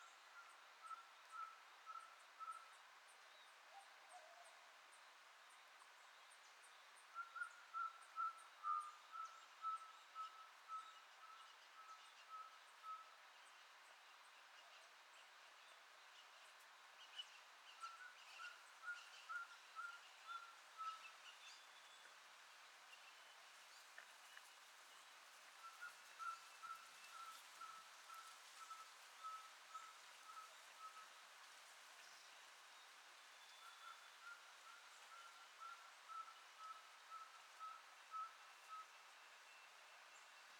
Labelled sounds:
Subtropical Pygmy Owl (Glaucidium parkeri)
- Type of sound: song